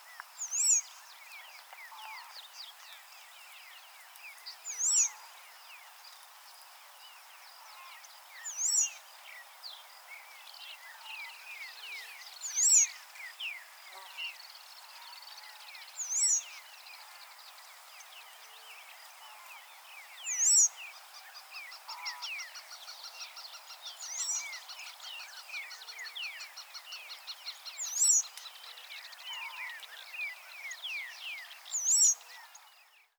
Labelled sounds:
Little Inca Finch (Incaspiza watkinsi)
- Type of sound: call, song
- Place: Jaen (near San Agustin), Jaén, Cajamarca, Peru
- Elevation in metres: 800
- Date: 2023-12-12 16:00